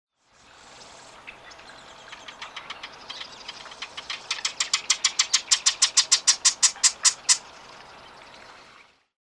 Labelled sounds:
Marsh Wren (Cistothorus palustris)
- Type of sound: call
- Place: north end of Garst Rd, Calipatria, Imperial County, California, United States
- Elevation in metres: -70
- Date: 2018-01-31 09:37